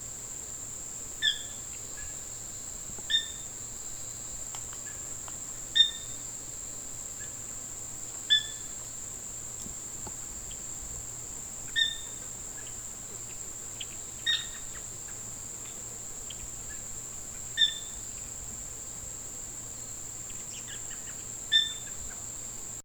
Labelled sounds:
Sora (Porzana carolina)
- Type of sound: call